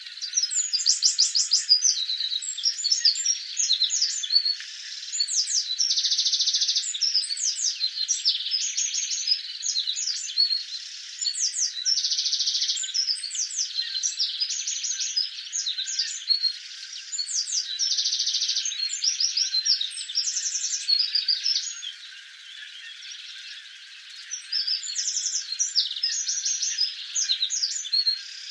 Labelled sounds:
Eurasian Wren (Troglodytes troglodytes)
- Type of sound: song
- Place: Limni Agias, Chania, Crete, Greece
- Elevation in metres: 40
- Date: 2013-05-05 05:00
- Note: Telinga Pro-X